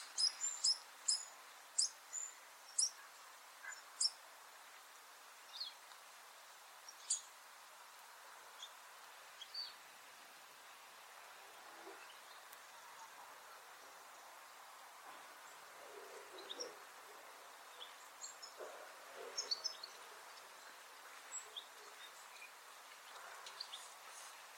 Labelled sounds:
European Goldfinch (Carduelis carduelis)
- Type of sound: call
- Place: Parque de Lazer do Castelinho (near Vila Nova de Cerveira), Vila Nova de Cerveira, Viana do Castelo, Portugal
- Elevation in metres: 0
- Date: 2023-09-23 10:22